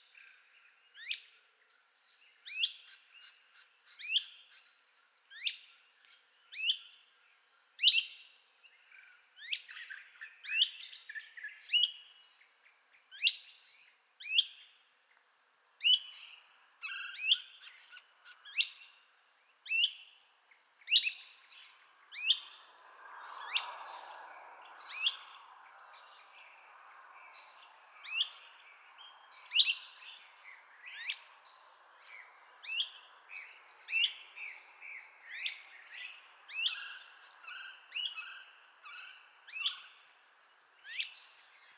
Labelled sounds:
Nutting's Flycatcher (Myiarchus nuttingi)
- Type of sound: dawn song